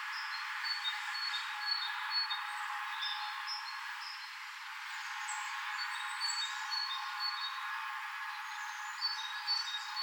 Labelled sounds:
Great Tit (Parus major)
- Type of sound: call